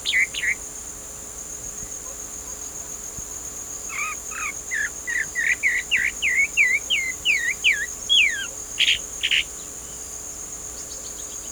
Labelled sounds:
Chalk-browed Mockingbird (Mimus saturninus)
- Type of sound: song